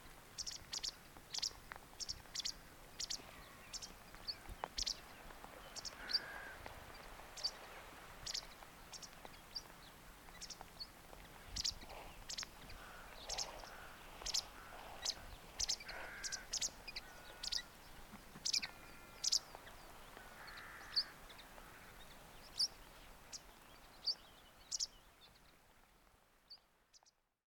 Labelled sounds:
White Wagtail (Motacilla alba)